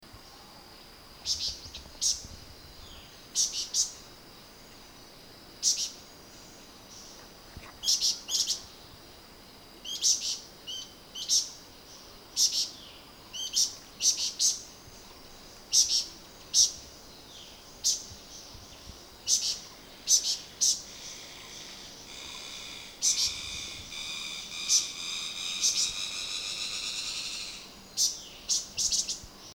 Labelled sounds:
Mountain Fulvetta (Alcippe peracensis)
- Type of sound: call
- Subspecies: peracensis
- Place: Bukit Fraser, border of Pahang and Selangor, Malaysia
- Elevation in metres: 1250
- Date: 2009-11-26 09:30